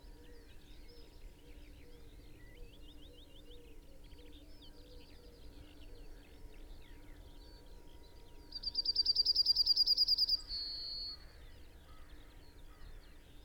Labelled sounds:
Yellowhammer (Emberiza citrinella)